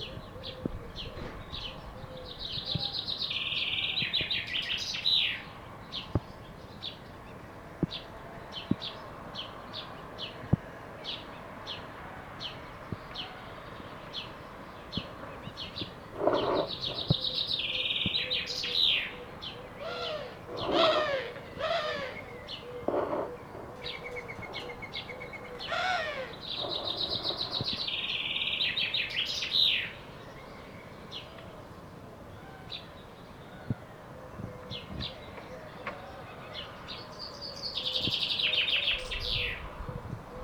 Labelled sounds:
Common Chaffinch (Fringilla coelebs)
- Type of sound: song